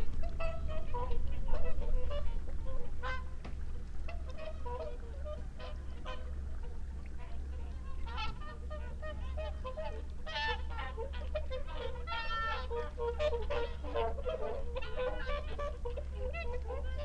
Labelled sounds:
Whooper Swan (Cygnus cygnus)